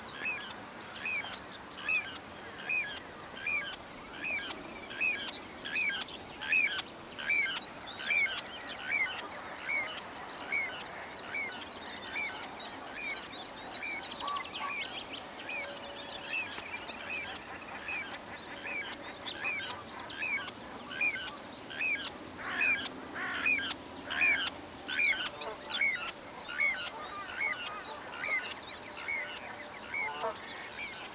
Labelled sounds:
Little Ringed Plover (Charadrius dubius)
- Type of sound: song
- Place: Kalmthout, Antwerpen, Vlaanderen, Belgium
- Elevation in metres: 20
- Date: 2019-03-30 00:00